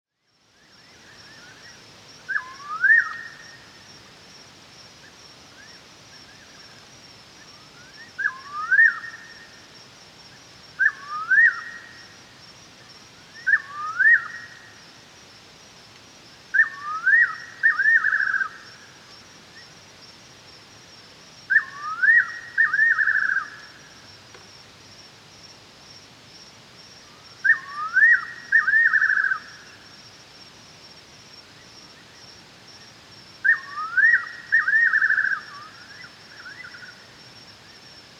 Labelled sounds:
Fiery-necked Nightjar (Caprimulgus pectoralis)
- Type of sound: song
- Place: Manyeleti Game Reserve, South Africa
- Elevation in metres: 360
- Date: 2023-08-30 03:30